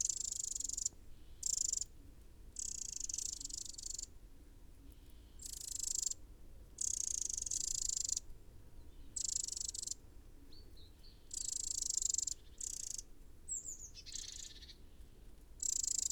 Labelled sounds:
Eurasian Wren (Troglodytes troglodytes)
- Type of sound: call